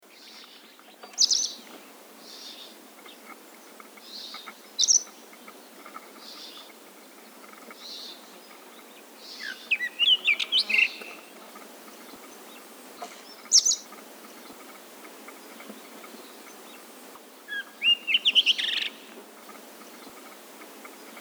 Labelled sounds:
Common Rock Thrush (Monticola saxatilis)
- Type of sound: song
- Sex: male
- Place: Gobi Gurvan Saikhan National Park, Bayandalai, Umnugovi, Mongolia
- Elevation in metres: 2400
- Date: 2013-05-14 10:00